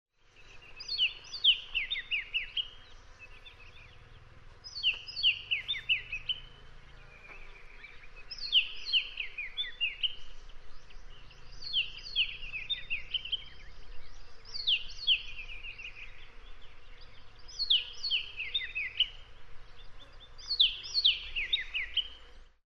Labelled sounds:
Brown-backed Scrub Robin (Cercotrichas hartlaubi)
- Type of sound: song
- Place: Masindi farmland, Uganda
- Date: 2022-06-18 16:00
- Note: Song variant